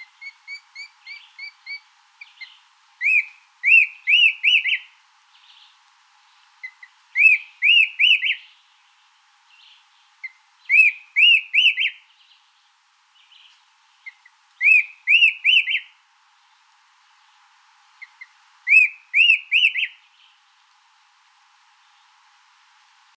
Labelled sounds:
Rufous-tailed Attila (Attila phoenicurus)
- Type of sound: song